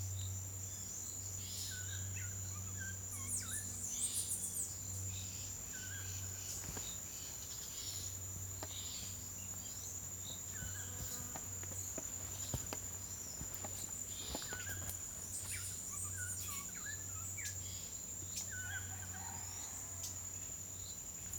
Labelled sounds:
Black-cheeked Ant Tanager (Habia atrimaxillaris)
- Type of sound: song
- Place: Bahía Drake, Provincia de Puntarenas, Costa Rica
- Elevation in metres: 60
- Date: 2015-12-26 08:23